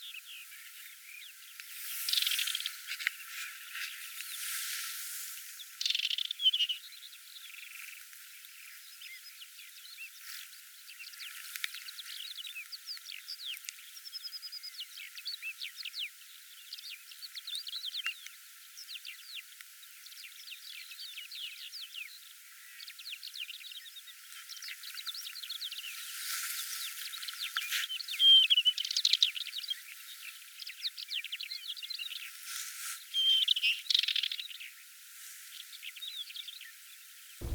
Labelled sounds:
Desert Wheatear (Oenanthe deserti)